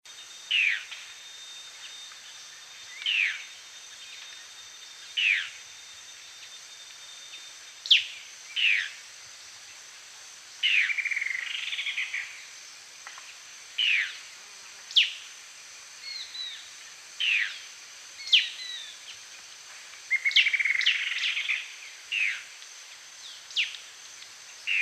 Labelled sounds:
Dusky-throated Antshrike (Thamnomanes ardesiacus)
- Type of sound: call
- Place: Parque Estadual Chandless, Santa Rosa do Purus, Acre, Brazil
- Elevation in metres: 260
- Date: 2008-08-03 17:00
- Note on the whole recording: DCB 623-20